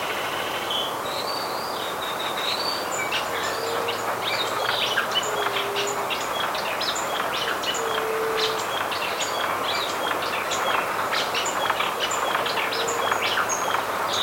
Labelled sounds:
Curve-winged Sabrewing (Pampa curvipennis)
- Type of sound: song
- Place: Xalapa Enríquez, Xalapa, Veracruz, Mexico
- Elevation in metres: 1400
- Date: 2016-04-14 08:00